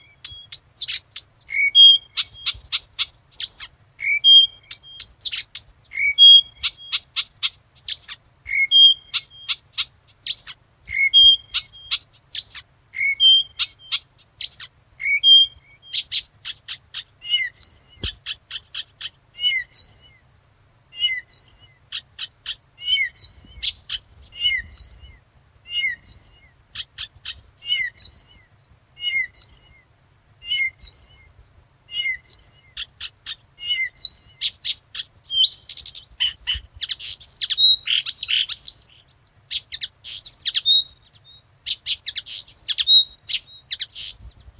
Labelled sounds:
Blyth's Reed Warbler (Acrocephalus dumetorum)